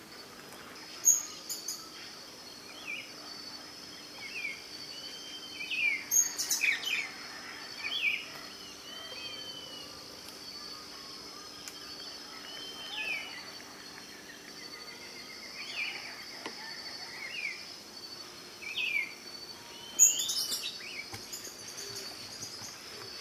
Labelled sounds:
Buff-throated Saltator (Saltator maximus)
- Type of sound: call, song
- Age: adult
- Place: Condomínio Mansões do Araguaia - Nova Crixás, Goiás, Brazil
- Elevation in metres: 240
- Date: 2023-10-13 6:14
- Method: in the hand